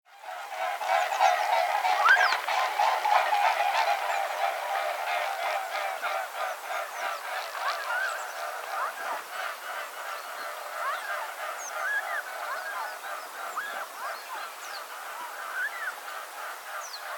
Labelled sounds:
Mute Swan (Cygnus olor)
- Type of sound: call, flight call
- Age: adult, juvenile
- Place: Kallvik, Helsinki, Uusimaa, Finland
- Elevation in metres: 0
- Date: 2020-10-12 08:00
- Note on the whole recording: Multiple different calls from juveniles and adults of a family. A small flock flying by